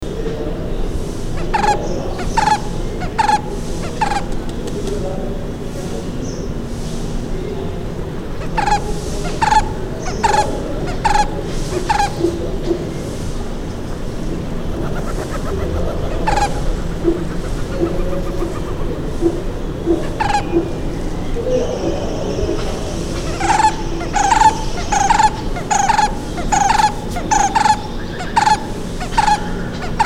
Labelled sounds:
Brown-headed Barbet (Psilopogon zeylanicus)
- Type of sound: song
- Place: Dehradun, Dehradun, Uttarakhand, India
- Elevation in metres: 700
- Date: 2018-03-15 09:05
- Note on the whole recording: Sound that is heard all through the day. Often more than two birds involved in communal song, sitting near to each other in same tree canopy. Same bird as that of the 09:03 recording